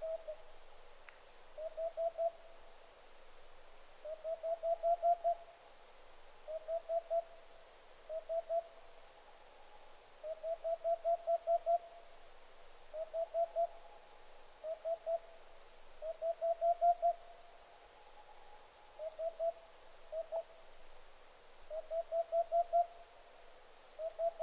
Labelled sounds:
Boreal Owl (Aegolius funereus)
- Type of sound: song